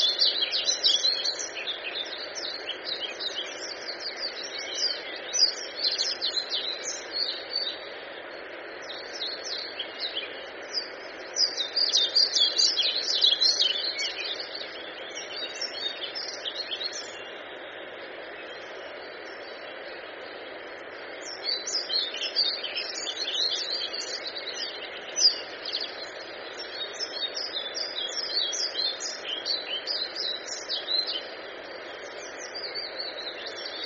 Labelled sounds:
European Pied Flycatcher (Ficedula hypoleuca)
- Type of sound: song